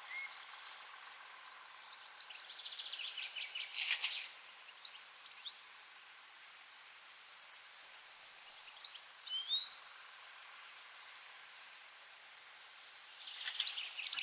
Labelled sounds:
Yellowhammer (Emberiza citrinella)
- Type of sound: song